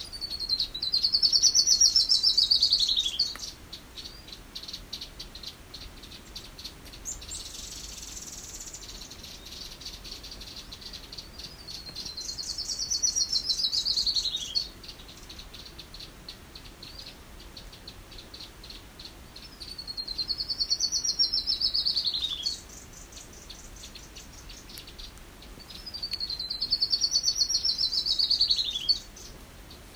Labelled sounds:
Pale-legged Warbler (Myiothlypis signata)